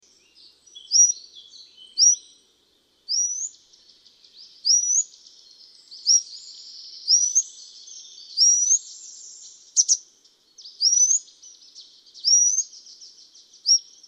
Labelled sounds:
Grey Wagtail (Motacilla cinerea)
- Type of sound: alarm call
- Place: Snipebro, Floda, Västergötland, Sweden
- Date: 2008-06-14